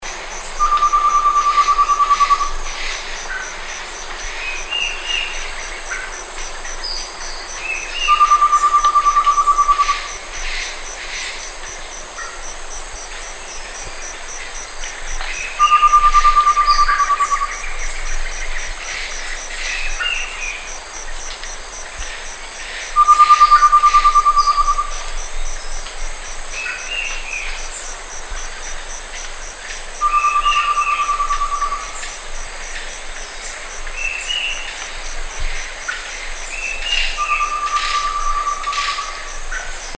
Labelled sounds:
Amazonian Pygmy Owl (Glaucidium hardyi)
- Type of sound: canto
- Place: Mutum - Transecto 7 - ME, Porto Velho-RO, Rondônia, Brazil
- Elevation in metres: 240
- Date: 2015-10-26 08:05